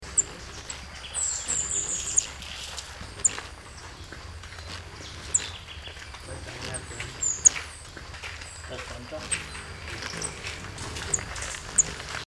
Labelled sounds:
Green Thorntail (Discosura conversii)
- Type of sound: call
- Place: Milpe, Pichincha, Ecuador
- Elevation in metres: 1300
- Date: 2010-07-10 07:00
- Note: calls from a female bird at a feeder